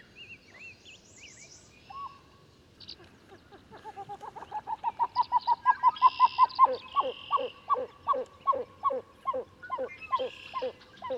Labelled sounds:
Pied-billed Grebe (Podilymbus podiceps)